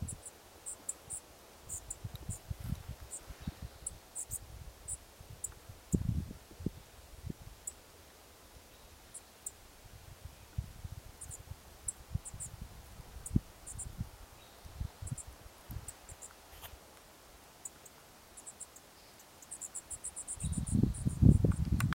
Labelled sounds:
Black-chinned Sparrow (Spizella atrogularis)
- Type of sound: begging call, call
- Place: Los Gatos, Santa Cruz County, California, United States
- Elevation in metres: 950
- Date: 2015-06-16 08:30